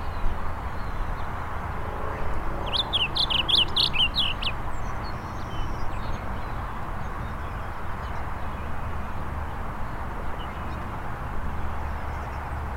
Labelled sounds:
Blue Grosbeak (Passerina caerulea)
- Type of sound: song